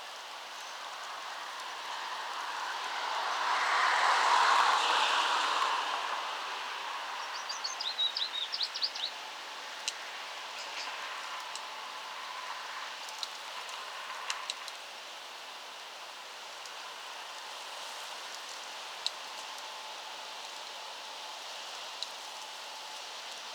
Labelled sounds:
Willow Warbler (Phylloscopus trochilus)
- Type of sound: song